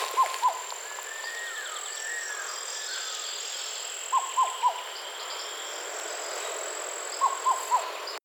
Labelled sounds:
Madagascar Cuckoo (Cuculus rochii)
- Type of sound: song
- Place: Ranomafana National Park, Madagascar
- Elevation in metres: 950
- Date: 2015-10-19 08:36